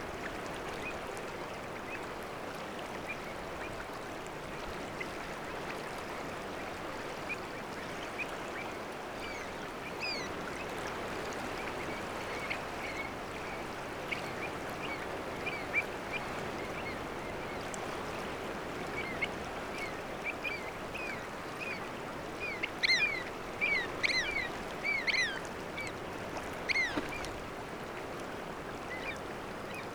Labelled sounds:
Pied Avocet (Recurvirostra avosetta)
- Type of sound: call